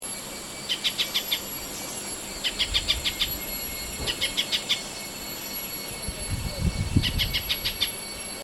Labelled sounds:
Thick-billed Spiderhunter (Arachnothera crassirostris)
- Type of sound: call
- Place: Sabah; Sepilok, Rainforest Discovery Centre (within 1km), Malaysia
- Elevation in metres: 30
- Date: 2009-10-12
- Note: Previously published on AVoCet as AV10515. Certainty: 100%. ID determined by: Seen calling. GPS: GPS. Habitat: Lowland Dipterocarp Forest edge in botanic garden